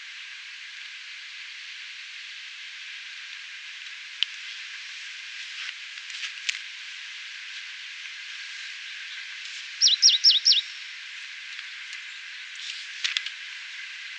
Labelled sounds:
Dusky Warbler (Phylloscopus fuscatus)
- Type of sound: song